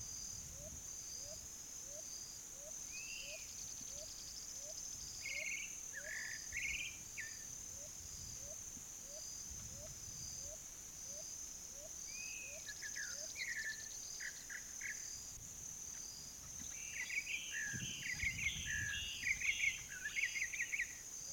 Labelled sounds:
Tropical Mockingbird (Mimus gilvus)
- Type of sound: song